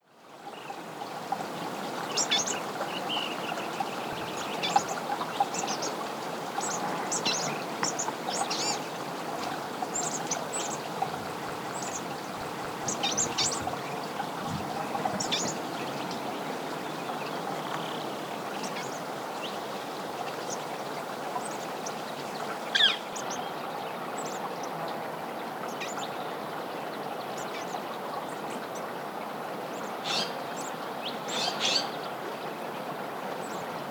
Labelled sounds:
Blue-grey Gnatcatcher (Polioptila caerulea)
- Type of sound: call, song
- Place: California (near Greenfield), Monterey County, California, United States
- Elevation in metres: 650
- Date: 2017-04-23 10:19